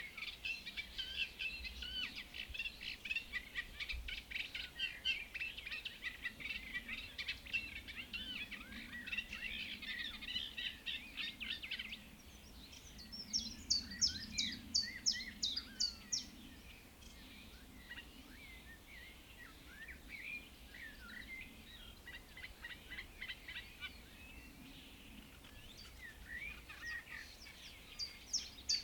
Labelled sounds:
Eurasian Reed Warbler (Acrocephalus scirpaceus)
- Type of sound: song